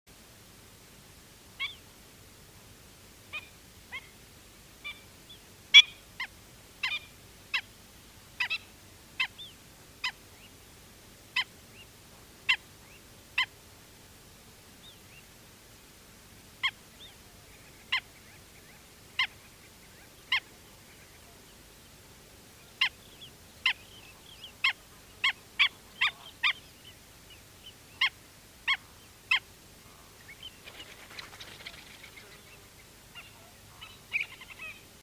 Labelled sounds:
Black-winged Stilt (Himantopus himantopus)
- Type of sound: begging call, call
- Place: salinas de bonanza, sanlúcar de barrameda, cádiz, andalucía, Spain
- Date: 2016-08-07